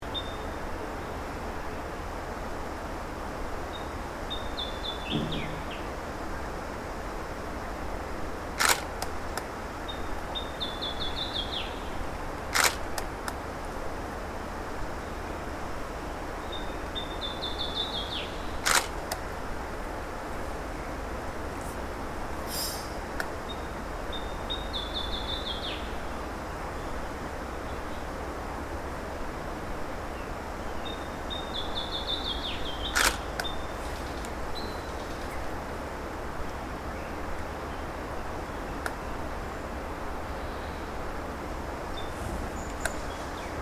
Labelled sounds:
Black-and-white Shrike-flycatcher (Bias musicus)
- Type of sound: alarm call, song
- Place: Lobeke National Park, Headquarters, Mambele, Cameroon
- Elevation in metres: 550
- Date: 2019-03-15 06:30
- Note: Second cut of the male on XC492845